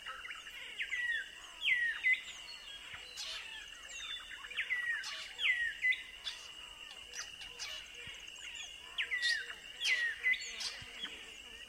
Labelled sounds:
Red-headed Malimbe (Malimbus rubricollis)
- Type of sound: call
- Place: Parc National d'Azagny, Ivory Coast
- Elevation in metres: 10
- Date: 2016-09-17 11:00